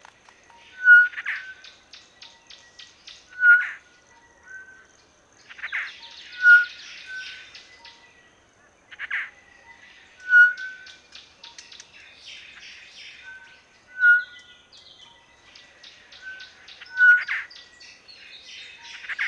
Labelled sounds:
Woodward's Batis (Batis fratrum)